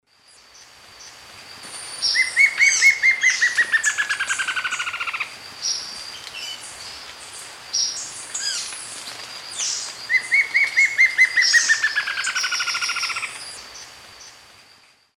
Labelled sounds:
Plain Antvireo (Dysithamnus mentalis)
- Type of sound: song
- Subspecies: aequatorialis
- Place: Pichincha: Mindo area, Ecuador
- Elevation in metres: 1400